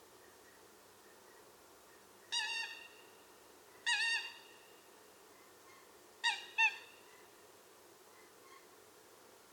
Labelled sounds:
Eurasian Coot (Fulica atra)
- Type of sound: nocturnal flight call
- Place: Coulaines, Sarthe, Pays de la Loire, France
- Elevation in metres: 50
- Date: 2020-05-04 01:30